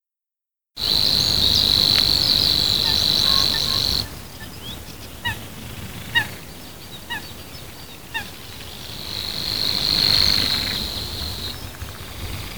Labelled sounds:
Savi's Warbler (Locustella luscinioides)
- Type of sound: song
- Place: Outines, Marne, Grand Est, France
- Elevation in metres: 120
- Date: 2016-04-09 12:00